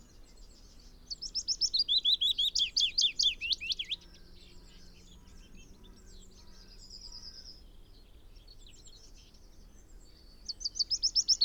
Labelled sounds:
Willow Warbler (Phylloscopus trochilus)